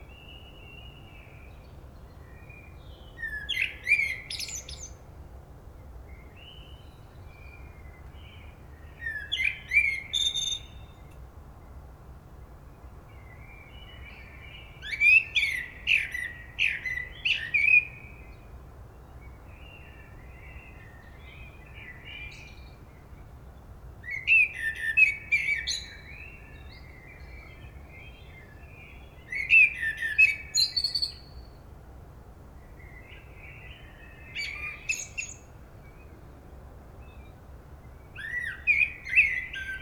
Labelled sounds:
Common Blackbird (Turdus merula)
- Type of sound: song